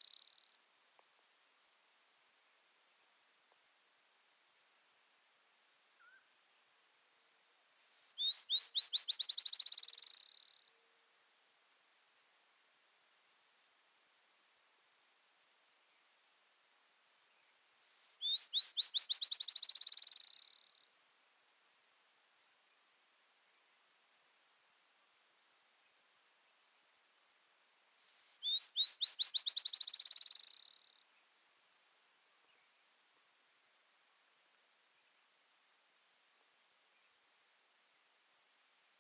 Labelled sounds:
Black-chinned Sparrow (Spizella atrogularis)
- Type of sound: song